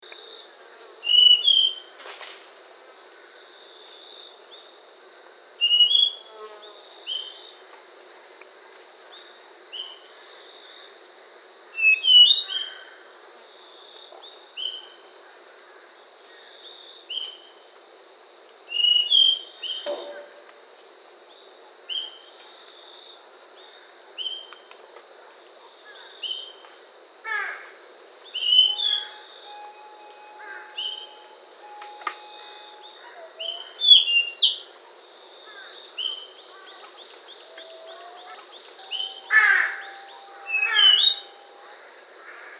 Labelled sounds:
Ryukyu Flycatcher (Ficedula owstoni)
- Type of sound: song
- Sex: male
- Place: Ishigaki, Okinawa Prefecture, Japan
- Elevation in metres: 90
- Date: 2013-06-12 08:31
- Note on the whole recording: Sometimes split as Ficedula owstoni Ryukyu (or Owston's) Flycatcher. Singing from understory in deciduous woodland valley close to a small stream. Same male as on XC156249